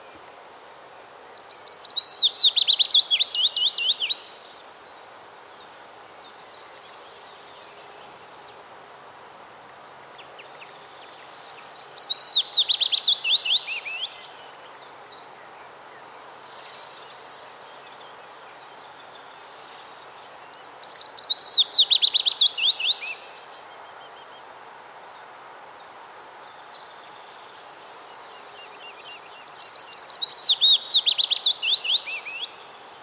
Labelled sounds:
Willow Warbler (Phylloscopus trochilus)
- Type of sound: song
- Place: De Zoom - Kalmthoutse Heide (near Kalmthout), Antwerp, Flanders, Belgium
- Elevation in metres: 20
- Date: 2021-04-02 00:00